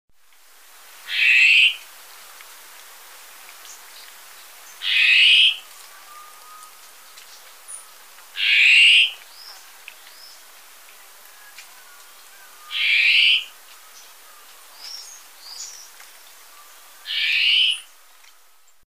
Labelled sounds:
Slaty-backed Nightingale-Thrush (Catharus fuscater)
- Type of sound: call
- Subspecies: fuscater
- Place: Azuay: upper Yunguilla Valley, Ecuador
- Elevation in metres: 1650